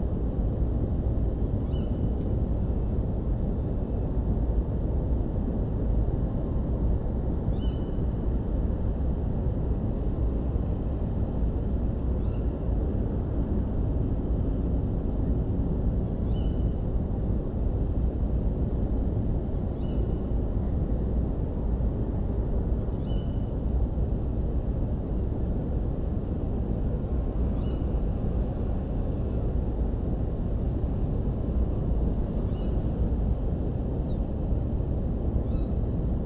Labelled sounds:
Ortolan Bunting (Emberiza hortulana)
- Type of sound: nocturnal flight call